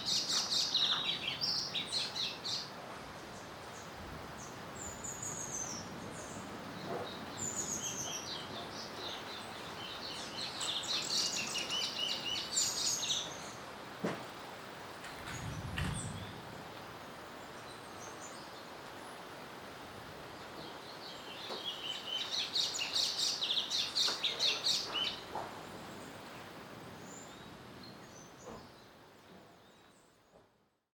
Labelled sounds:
Variable Seedeater (Sporophila corvina)
- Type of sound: song